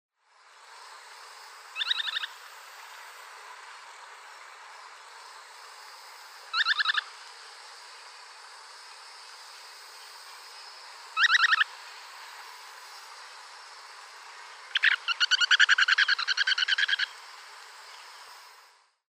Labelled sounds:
Semipalmated Sandpiper (Calidris pusilla)
- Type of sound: call
- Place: Biolab Road, Canaveral National Seashore, Brevard County, Florida, United States
- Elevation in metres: 0
- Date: 2013-07-25 13:06